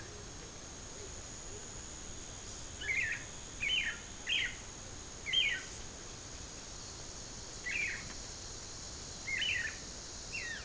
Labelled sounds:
Scarlet-rumped Cacique (Cacicus microrhynchus)
- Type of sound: song